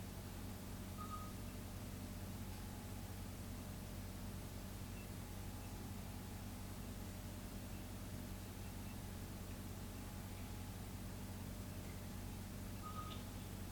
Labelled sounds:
Eurasian Scops Owl (Otus scops)
- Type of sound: nocturnal flight call
- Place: Cuenca de Pamplona (near Egüés), Navarra, Navarra, Spain
- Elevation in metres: 460
- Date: 2020-04-12 01:00